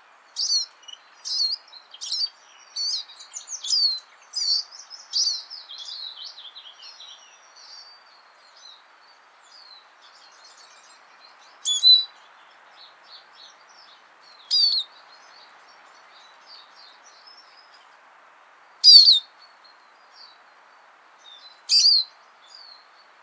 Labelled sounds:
Eurasian Siskin (Spinus spinus)